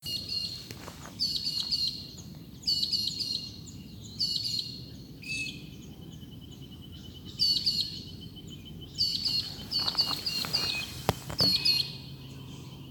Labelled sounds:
Magpie-lark (Grallina cyanoleuca)
- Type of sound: song
- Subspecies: neglecta
- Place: Muirhead, City of Darwin, Northern Territory, Australia
- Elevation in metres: 20
- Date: 2022-09-19 07:24